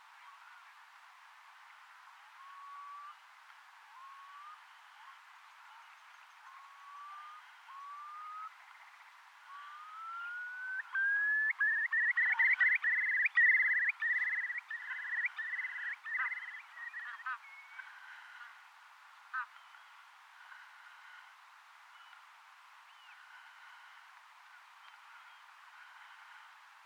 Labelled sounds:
Eurasian Curlew (Numenius arquata)